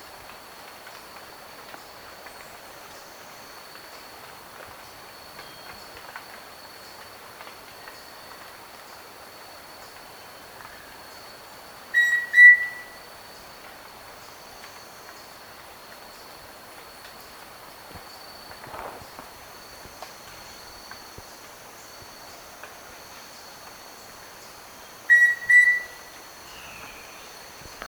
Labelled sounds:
Rufous-breasted Antthrush (Formicarius rufipectus)
- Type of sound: song